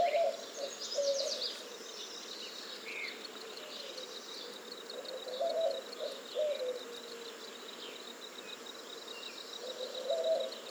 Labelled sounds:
White-winged Dove (Zenaida asiatica)
- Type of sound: song